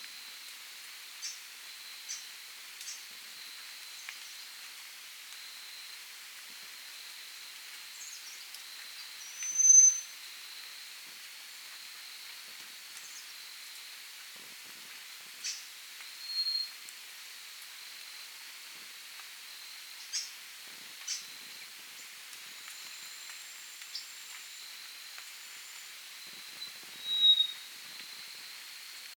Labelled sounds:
Rufous-headed Tailorbird (Phyllergates heterolaemus)
- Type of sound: song